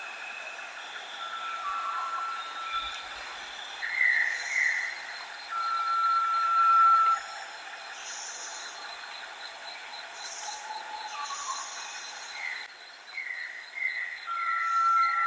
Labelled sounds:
Blue-banded Pitta (Erythropitta arquata)
- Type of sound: song